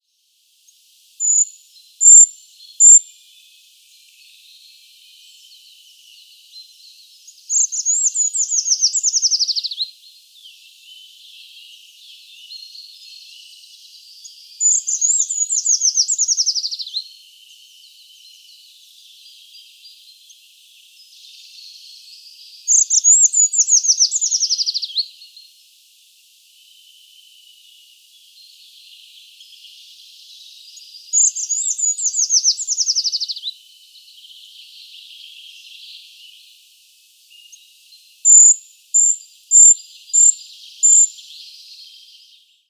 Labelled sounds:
Eurasian Treecreeper (Certhia familiaris)
- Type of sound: call, song
- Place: Riesewohld, Dithmarschen, Schleswig-Holstein, Germany
- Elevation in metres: 34
- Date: 2008-04-08
- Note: in mixed dedicuous forest, early in the morning